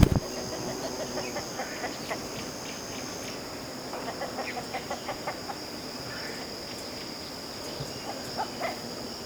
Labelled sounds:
Eastern Plantain-eater (Crinifer zonurus)
- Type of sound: song
- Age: adult
- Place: West Kolwa (near Kisumu), Kisumu Central, Kisumu County, Kenya
- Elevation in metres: 1100
- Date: 2023-06-07 07:00